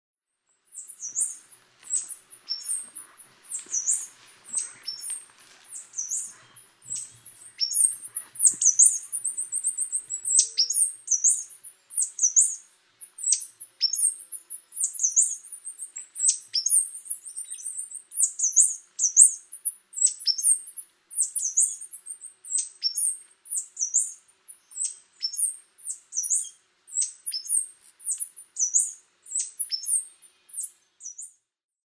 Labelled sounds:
Perija Brushfinch (Arremon perijanus)